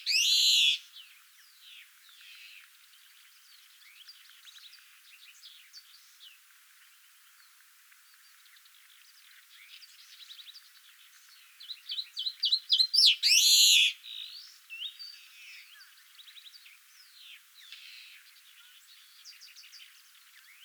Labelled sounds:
Long-tailed Meadowlark (Leistes loyca)